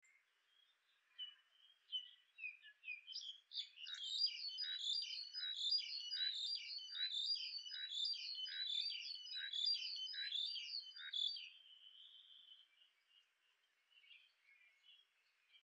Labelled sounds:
Black-collared Starling (Gracupica nigricollis)
- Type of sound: begging call, song
- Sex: male
- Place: Luojing Water Conservation Forest, Shanghai, China
- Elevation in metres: 0
- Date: 2022-11-06 07:24